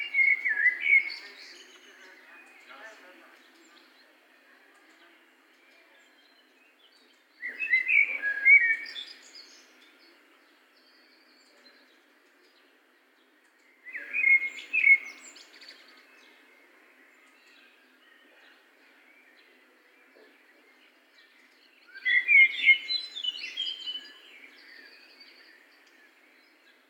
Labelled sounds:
Common Blackbird (Turdus merula)
- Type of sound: song